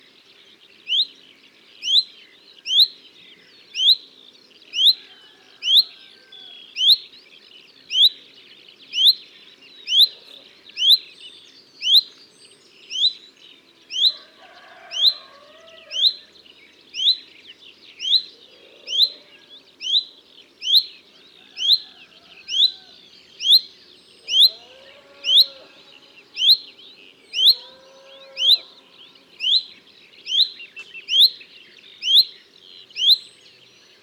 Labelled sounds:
Common Redstart (Phoenicurus phoenicurus)
- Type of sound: call
- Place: Penderi, Valles pagasts, Latvia
- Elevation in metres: 40
- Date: 2006-07-08 04:52